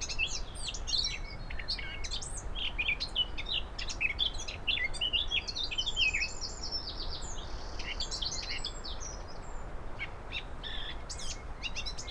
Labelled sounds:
Eurasian Blackcap (Sylvia atricapilla)
- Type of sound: song